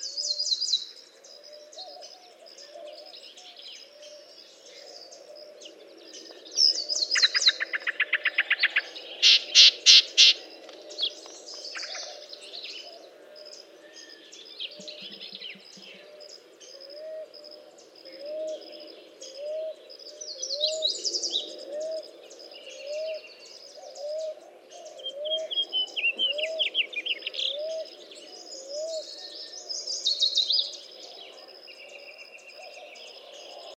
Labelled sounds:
Common Ground Dove (Columbina passerina)
- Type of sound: song